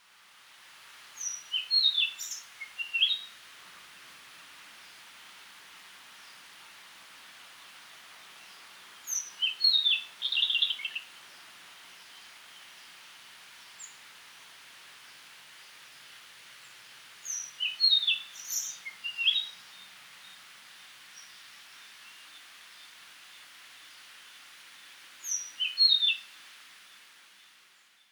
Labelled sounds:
Hainan Blue Flycatcher (Cyornis hainanus)
- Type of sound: song
- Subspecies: klossi
- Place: Tad Fane, Paksong KM38, Champasak, Laos
- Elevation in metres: 950
- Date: 2024-03-09 07:30
- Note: Not seen but assumed to be this species, which was seen and recorded shortly after this cut was made